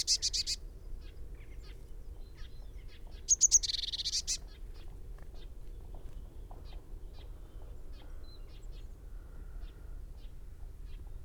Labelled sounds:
Eurasian Blue Tit (Cyanistes caeruleus)
- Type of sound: call
- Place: Ryedale District (near Helperthorpe), North Yorkshire, England, United Kingdom
- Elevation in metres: 80
- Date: 2018-02-05 08:38